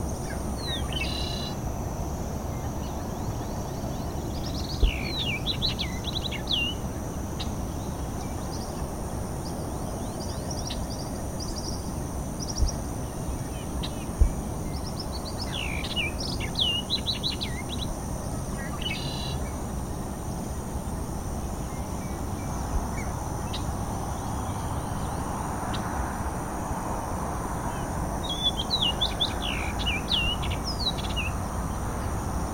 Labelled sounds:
Ochre Oriole (Icterus fuertesi)
- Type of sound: song